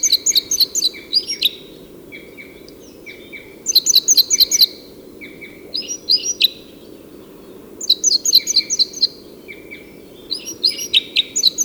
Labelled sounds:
Parrot Crossbill (Loxia pytyopsittacus)